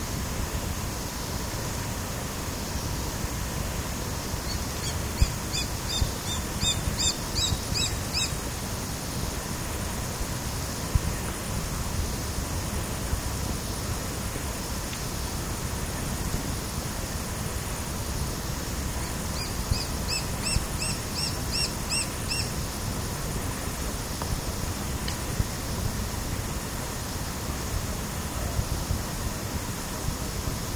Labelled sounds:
Variable Goshawk (Accipiter hiogaster)